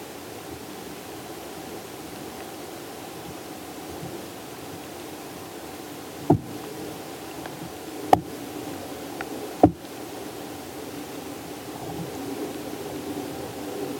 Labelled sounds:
Black Woodpecker (Dryocopus martius)
- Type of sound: drumming